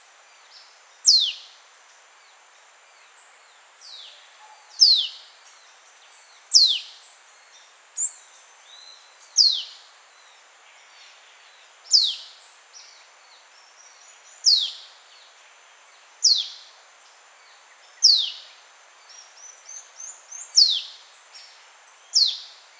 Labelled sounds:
Fulvous Shrike-Tanager (Lanio fulvus)
- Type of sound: call
- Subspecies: peruvianus
- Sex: male
- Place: Reserva Natural La Isla Escondida, Orito, Putumayo, Colombia
- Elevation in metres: 850
- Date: 2020-12-07 15:00